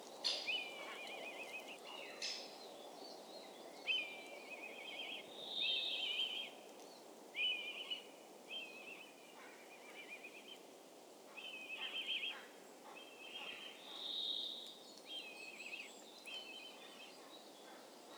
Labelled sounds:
Black Kite (Milvus migrans)
- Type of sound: call
- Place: Vsevolodo-Blagodatskoye, Gorod Severoural'sk, Sverdlovskaya oblast', Russian Federation
- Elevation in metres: 180
- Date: 2018-06-08 07:00